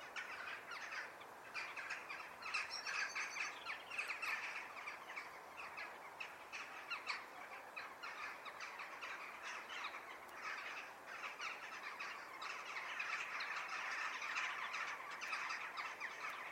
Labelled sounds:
Western Jackdaw (Coloeus monedula)